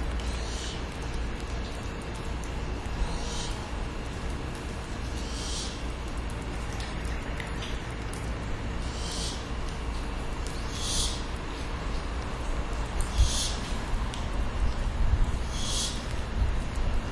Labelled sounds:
American Barn Owl (Tyto furcata)
- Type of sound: call